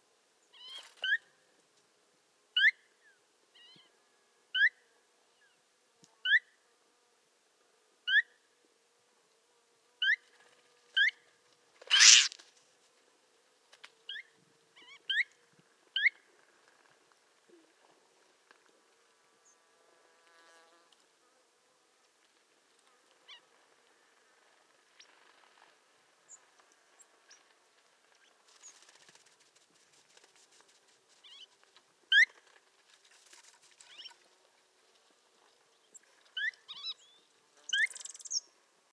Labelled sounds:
Phainopepla (Phainopepla nitens)
- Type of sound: call